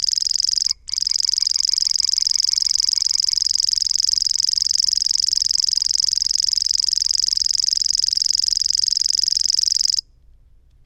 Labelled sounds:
Common Grasshopper Warbler (Locustella naevia)
- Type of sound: song